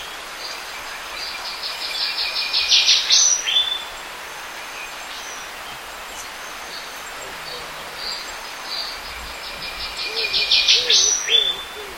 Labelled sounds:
Yellow-throated Whistler (Pachycephala macrorhyncha)
- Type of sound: song
- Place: Wetar Island, Indonesia
- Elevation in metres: 190
- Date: 2014-10-11 09:00